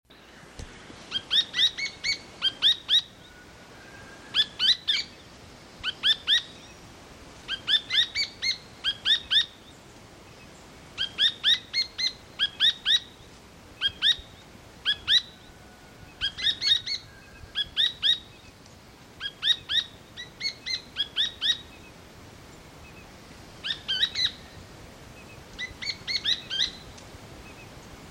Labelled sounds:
Rufous Spinetail (Synallaxis unirufa)
- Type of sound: song
- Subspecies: meridana
- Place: 10 km SE La Azulita, Merida, Venezuela
- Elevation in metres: 2300
- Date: 1985-02-18
- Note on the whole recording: Pair responding to playback